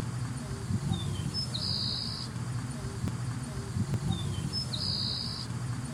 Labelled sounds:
Rufous-collared Sparrow (Zonotrichia capensis)
- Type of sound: song
- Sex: male
- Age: adult
- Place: Alshi (Cab en 9 de Octubre), Morona, Morona-Santiago, Ecuador
- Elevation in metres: 1600
- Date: 2019-07-19 10:30
- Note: Here are a couple of songs from the same individual. The habitat there is rural, around low mountain vegetation. Far away from anthropic noise